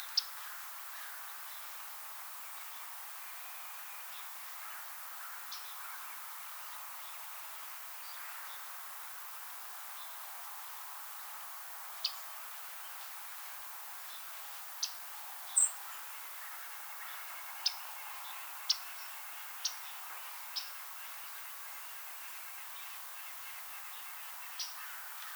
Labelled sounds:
Myrtle Warbler (Setophaga coronata)
- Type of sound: call
- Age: adult
- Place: George Washington NF, Indian Grave Ridge, Area, Page County, Virginia, United States
- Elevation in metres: 260
- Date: 2024-01-24 13:56